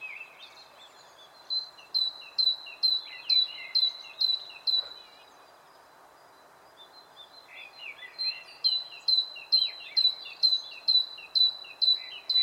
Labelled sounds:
Great Tit (Parus major)